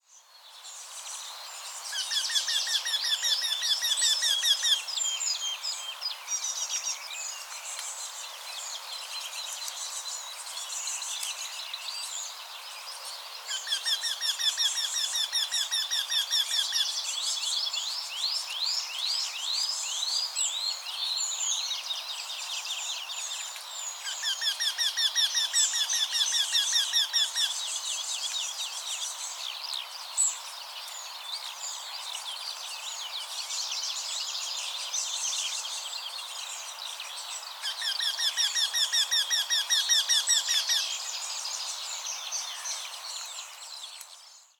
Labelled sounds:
Eurasian Wryneck (Jynx torquilla)
- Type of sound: song
- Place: Undisclosed location near Arnhem, Gelderland (rare and sensitive species), Netherlands
- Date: 2014-05-29
- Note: Bird showed off very well! Recording modified: noise removal (windy conditions), high pass filtering